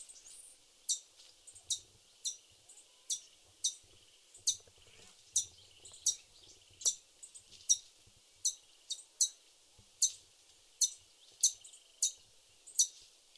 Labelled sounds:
Prevost's Ground Sparrow (Melozone biarcuata)
- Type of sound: call